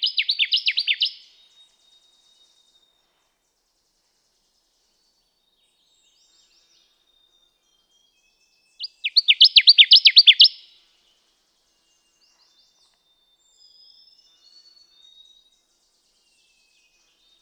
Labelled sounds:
Connecticut Warbler (Oporornis agilis)
- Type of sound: song